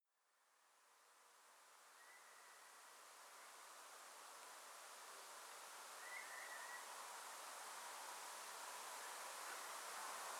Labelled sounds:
Eurasian Curlew (Numenius arquata)
- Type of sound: flight call, nocturnal flight call, wingbeats
- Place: Arnhem, Arnhem, Gelderland, Netherlands
- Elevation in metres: 10
- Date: 2018-09-02 06:42